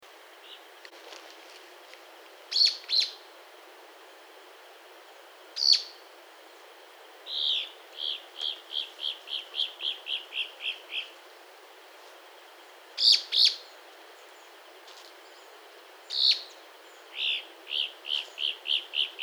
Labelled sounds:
Black-billed Scythebill (Campylorhamphus falcularius)
- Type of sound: call, song
- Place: Parna Caparaó, Alto Caparaó, Minas Gerais, Brazil
- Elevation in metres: 1900
- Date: 2017-08-18 17:00